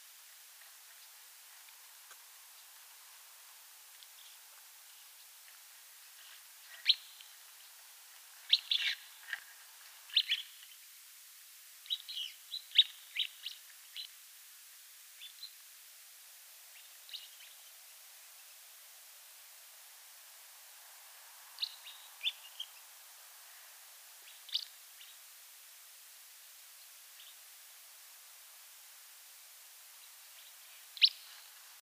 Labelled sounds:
Willow Flycatcher (Empidonax traillii)